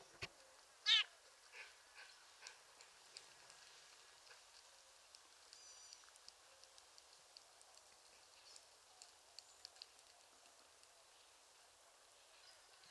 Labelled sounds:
Black-vented Oriole (Icterus wagleri)
- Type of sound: call, song
- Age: adult
- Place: Guadalupe Hidalgo, San Lorenzo Cacaotepec, Oaxaca, Mexico
- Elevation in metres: 1600
- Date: 2022-01-08 09:00